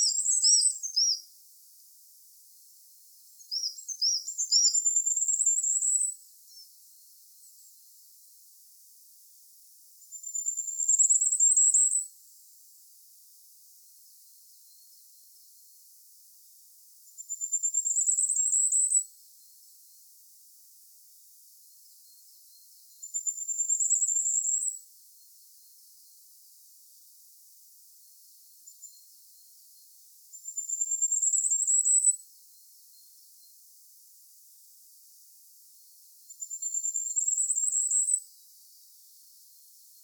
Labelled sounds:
Common Firecrest (Regulus ignicapilla)
- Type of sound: song